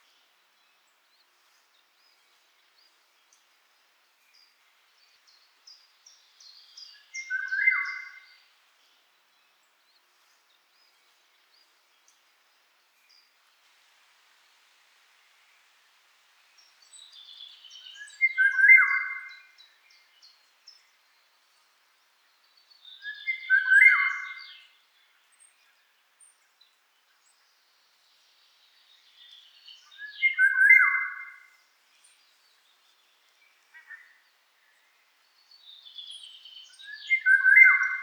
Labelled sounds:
Eurasian Golden Oriole (Oriolus oriolus)